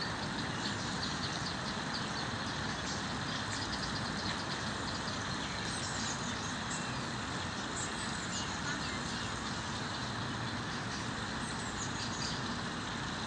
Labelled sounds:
Eurasian Reed Warbler (Acrocephalus scirpaceus)
- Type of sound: song